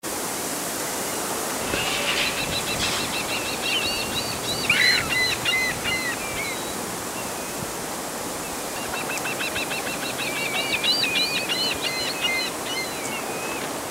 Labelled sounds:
Laughing Gull (Leucophaeus atricilla)
- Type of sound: call
- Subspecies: megalopterus
- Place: Costa del Este, Panama City, Panama
- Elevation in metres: 0
- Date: 2009-01-19
- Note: Quite a few seen circling the shoreline